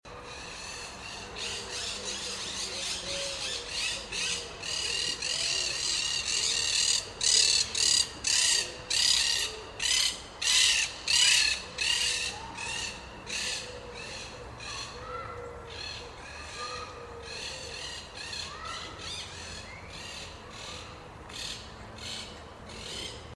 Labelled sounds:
Monk Parakeet (Myiopsitta monachus)
- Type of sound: flight call
- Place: Jardí Botànic de la Universitat de València, Comunidad Valenciana, Spain
- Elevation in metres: 20
- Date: 2019-06-23 20:04